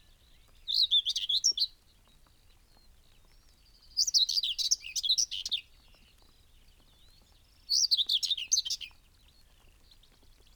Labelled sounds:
Common Whitethroat (Curruca communis)
- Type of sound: song